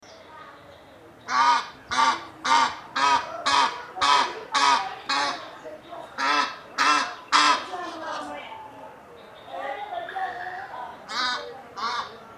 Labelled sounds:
Egyptian Goose (Alopochen aegyptiaca)
- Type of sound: call
- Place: Amora Gedel Park, Awassa, Ethiopia
- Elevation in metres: 1700
- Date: 2015-12-23